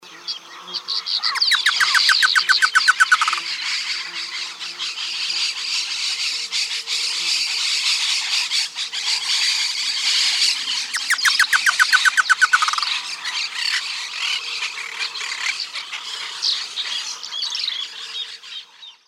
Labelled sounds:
Chotoy Spinetail (Schoeniophylax phryganophilus)
- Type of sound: song
- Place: Fazenda Santa Tereza, Rio Pixaim, Mato Grosso, Brazil
- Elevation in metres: 110
- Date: 2000-09-19 06:06
- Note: Pasture with scattered trees